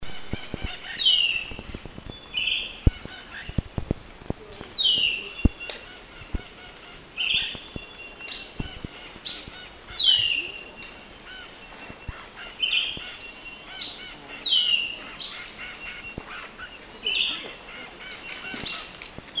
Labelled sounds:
Black-hooded Thrush (Turdus olivater)
- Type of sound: song
- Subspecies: sanctaemartae
- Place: RNA El Dorado, Sierra de Santa Marta, Magdalena, Colombia
- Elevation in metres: 2000
- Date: 2015-03-26 14:00